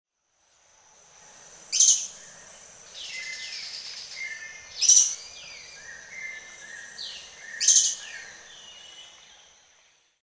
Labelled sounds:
Slaty-winged Foliage-gleaner (Philydor fuscipenne)
- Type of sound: call
- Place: Los Ríos: 'Río Palenque Science Center', Ecuador
- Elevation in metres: 200